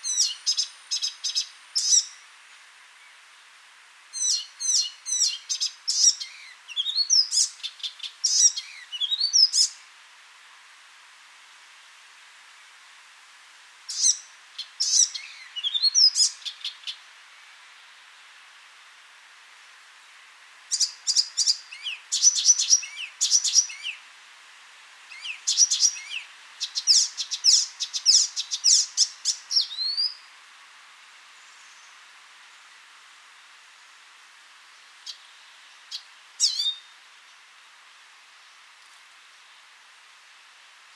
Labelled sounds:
Icterine Warbler (Hippolais icterina)
- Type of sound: song